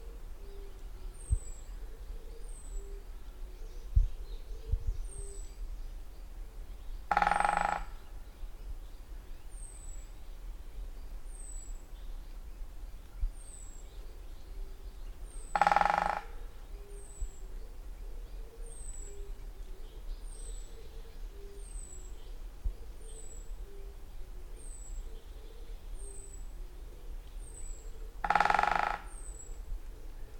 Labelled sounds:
Great Spotted Woodpecker (Dendrocopos major)
- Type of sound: drumming
- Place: Gunsan, Jeollabuk-do, South Korea
- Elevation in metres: 20
- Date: 2020-05-31 6:26